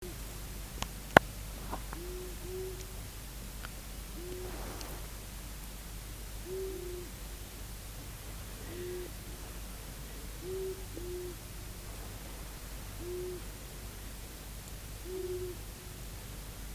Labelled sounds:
Long-eared Owl (Asio otus)
- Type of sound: song
- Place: Stemasy, Alatyrsky District, Chuvash Republic, Russian Federation
- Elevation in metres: 100
- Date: 2014-03-21 02:00